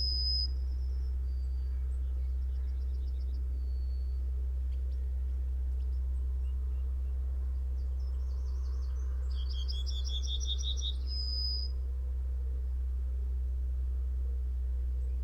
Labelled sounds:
Yellowhammer (Emberiza citrinella)
- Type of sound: song